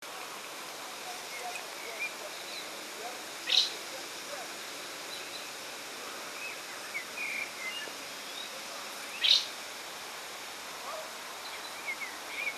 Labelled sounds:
Common Blackbird (Turdus merula)
- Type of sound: Call juvenile, also female
- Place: Margem do Rio Minho, Vila Nova de Cerveira, Viana do Castelo, Portugal
- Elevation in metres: 0
- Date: 2015-05-23 14:37